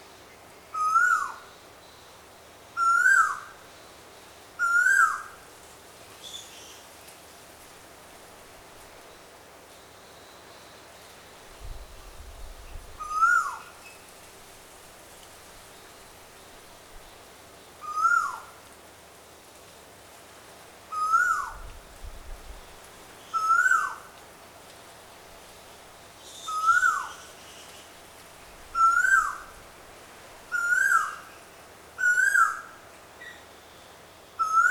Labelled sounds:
Asian Koel (Eudynamys scolopaceus)
- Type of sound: call